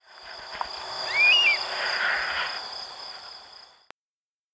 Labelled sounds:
Eurasian Stone-curlew (Burhinus oedicnemus)
- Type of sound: call
- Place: Dead Sea Region, Be'er Sheva, South District, Israel
- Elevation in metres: -350
- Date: 2016-04-09 20:31